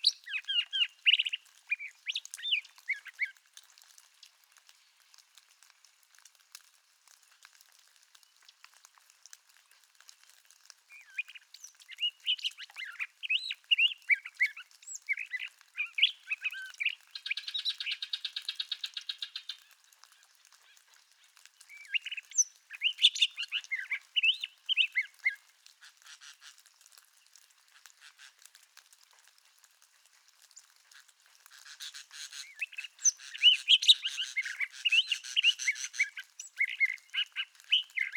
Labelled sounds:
Curve-billed Thrasher (Toxostoma curvirostre)
- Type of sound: song